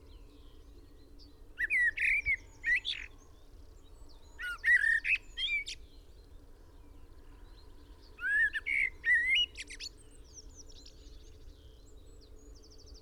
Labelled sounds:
Common Blackbird (Turdus merula)
- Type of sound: song